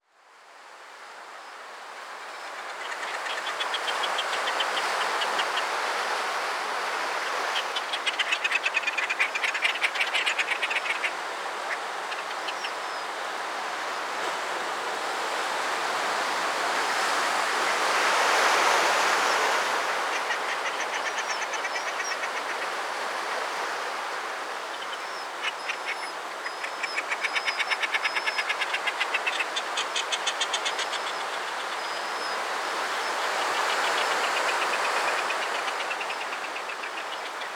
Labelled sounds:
Inca Tern (Larosterna inca)
- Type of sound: song
- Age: adult, nestling
- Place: Borgoños - Breasillos (near Concón), Valparaiso, Valparaíso, Chile
- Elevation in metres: 30
- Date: 2024-02-25 18:30